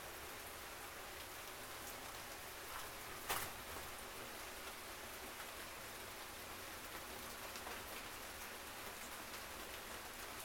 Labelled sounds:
Ameline Swiftlet (Aerodramus amelis)
- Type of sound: masl approx echo location